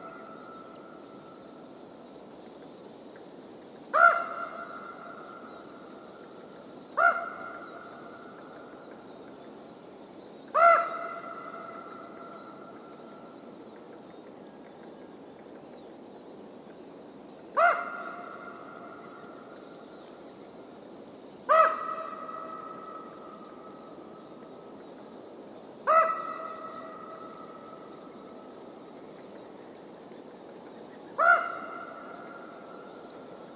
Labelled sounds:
Northern Raven (Corvus corax)